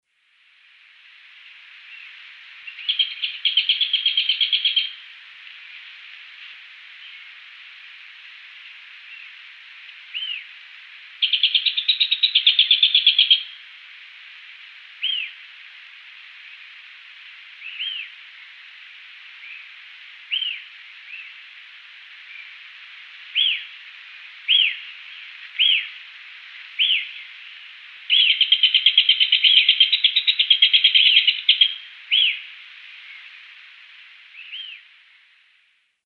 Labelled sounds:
Chilean Hawk (Accipiter chilensis)
- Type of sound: song
- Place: PN Lago Puelo, Chubut, Argentina